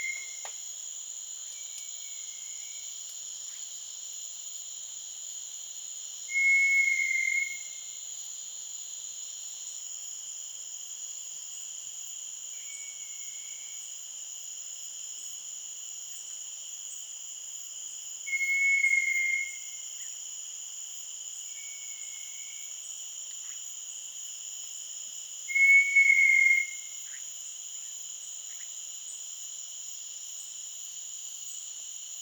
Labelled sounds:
Little Tinamou (Crypturellus soui)
- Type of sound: song